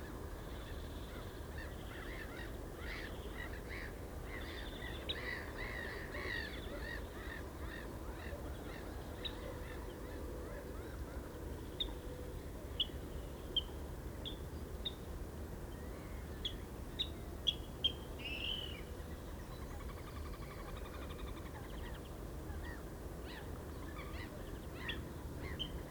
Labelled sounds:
Water Rail (Rallus aquaticus)